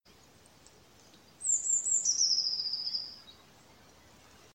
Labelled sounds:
Eurasian Blue Tit (Cyanistes caeruleus)
- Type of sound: song
- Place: Kupina, Općina Oprisavci, Brodsko-posavska županija, Croatia
- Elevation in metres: 80
- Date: 2021-05-07 10:00